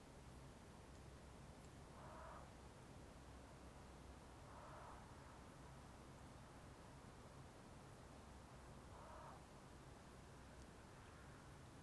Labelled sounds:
Grey Heron (Ardea cinerea)
- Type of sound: nocturnal flight call